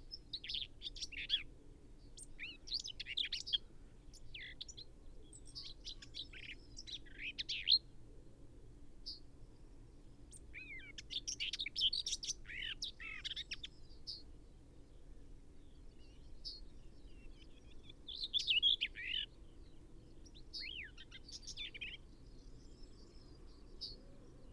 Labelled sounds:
Common Whitethroat (Curruca communis)